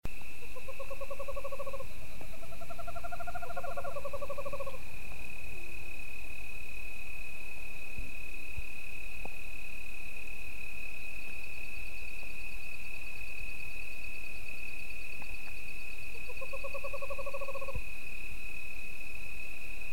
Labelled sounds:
Western Screech Owl (Megascops kennicottii)
- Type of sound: song
- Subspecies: xantusi
- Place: near Punta Arena, Baja Sur, Mexico
- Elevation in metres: 10
- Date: 2007-03-20 08:45